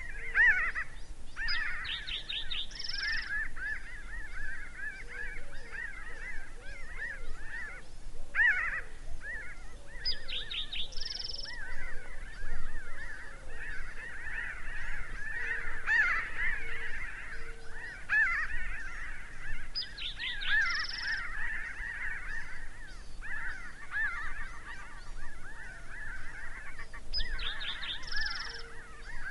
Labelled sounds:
Pinyon Jay (Gymnorhinus cyanocephalus)
- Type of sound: song